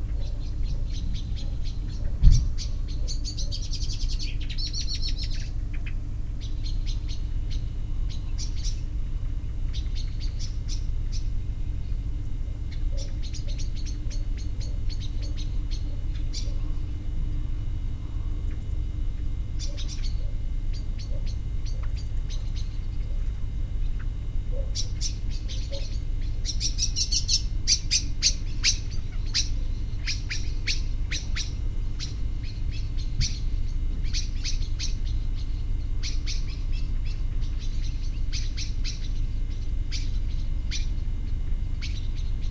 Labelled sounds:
Common Blackbird (Turdus merula)